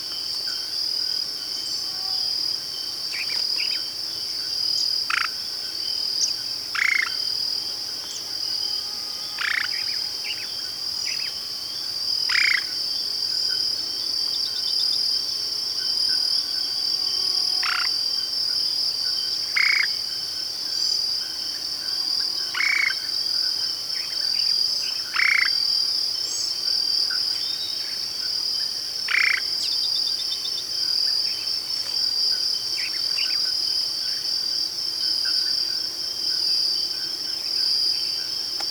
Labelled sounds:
Highland Elaenia (Elaenia obscura)
- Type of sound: various versions of ST3 trill